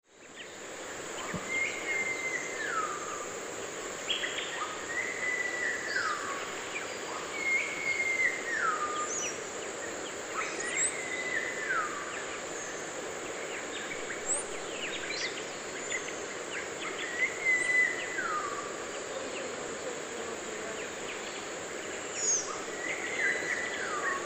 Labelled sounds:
Mao (Gymnomyza samoensis)
- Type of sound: song
- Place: Upolu, Vaisigano Valley, Afiamalu area, Western Samoa
- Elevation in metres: 700
- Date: 2012-07-18 09:22